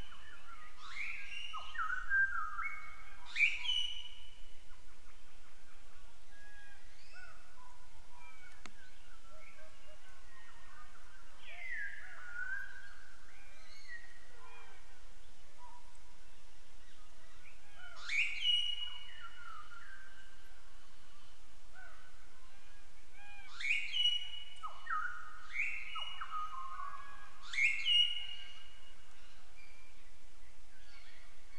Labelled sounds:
Pied Butcherbird (Cracticus nigrogularis)
- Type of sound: call